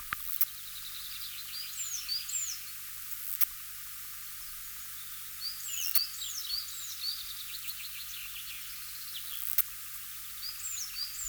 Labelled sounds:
Noble Bright Bush-cricket (Poecilimon nobilis)
- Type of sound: calling song
- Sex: male
- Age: adult
- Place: Lakonia, Taigetos, Weg zu Katafigion, Greece
- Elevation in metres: 1020
- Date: 1980-06-15
- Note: Filename: pono8016.wav; light: in sunlight singing; tape no.: U16/80r; oder anderes Tier aus dieser Population